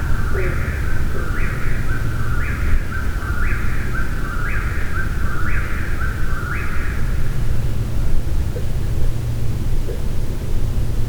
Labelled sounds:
Eastern Whip-poor-will (Antrostomus vociferus)